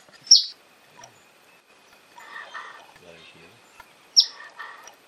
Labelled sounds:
Ash-throated Casiornis (Casiornis fuscus)
- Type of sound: song
- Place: Araripe, Ceara, Brazil
- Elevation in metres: 800
- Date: 2019-01-06 9:02